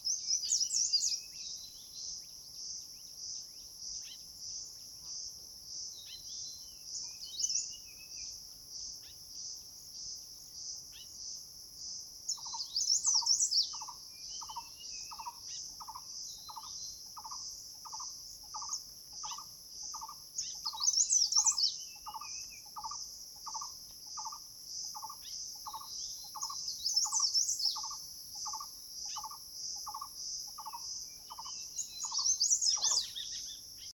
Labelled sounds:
Grey-hooded Warbler (Phylloscopus xanthoschistos)
- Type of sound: call